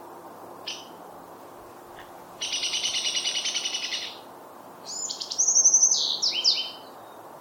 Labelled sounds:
Ladder-backed Woodpecker (Dryobates scalaris)
- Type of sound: call
- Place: Big Morongo Canyon Preserve, Morongo Valley, San Bernardino County, CA, United States
- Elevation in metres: 750
- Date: 2019-08-22 08:00